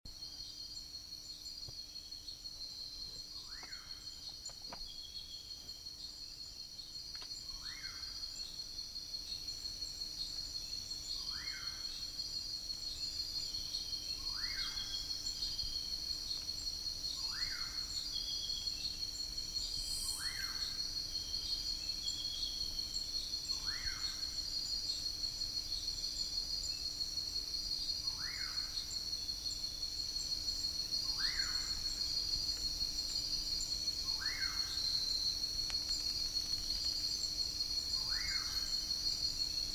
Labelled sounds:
Pauraque (Nyctidromus albicollis)